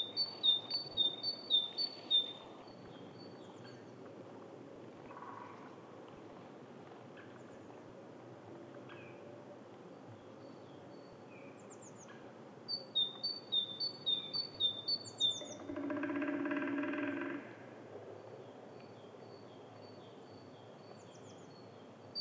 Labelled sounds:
White-backed Woodpecker (Dendrocopos leucotos)